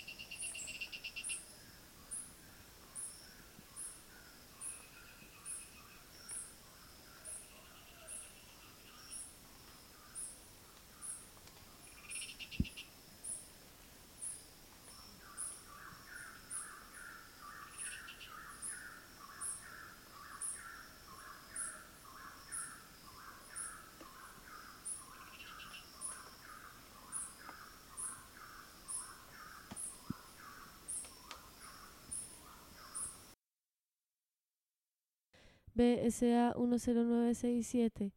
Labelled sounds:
Dusky Bush Tanager (Chlorospingus semifuscus)
- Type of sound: call